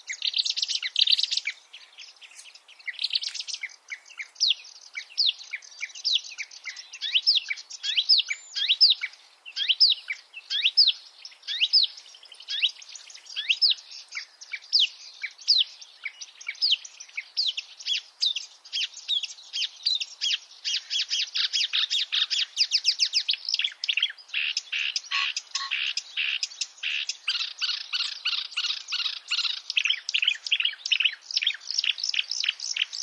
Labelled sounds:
Marsh Warbler (Acrocephalus palustris)
- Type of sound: song